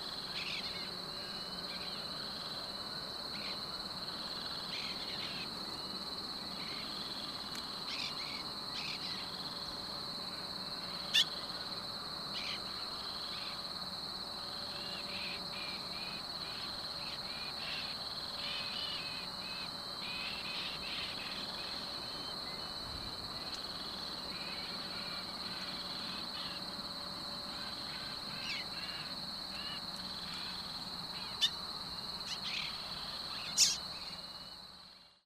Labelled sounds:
Rusty-collared Seedeater (Sporophila collaris)
- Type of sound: call
- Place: Ituiutaba, Minas Gerais, Brazil
- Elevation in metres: 460
- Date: 2015-06-10 09:30